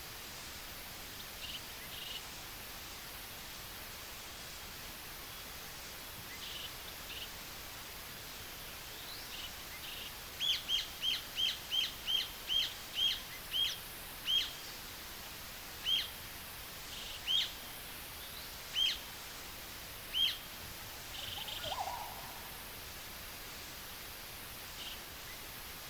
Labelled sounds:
Rufous-tailed Jacamar (Galbula ruficauda)